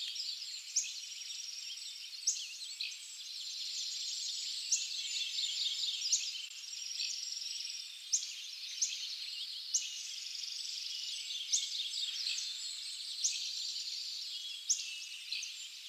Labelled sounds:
Hammond's Flycatcher (Empidonax hammondii)
- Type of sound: dawn song